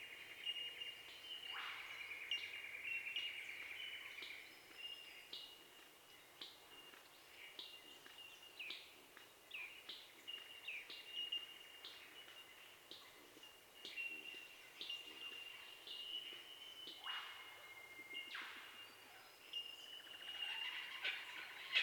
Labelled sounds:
Superb Lyrebird (Menura novaehollandiae)
- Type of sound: song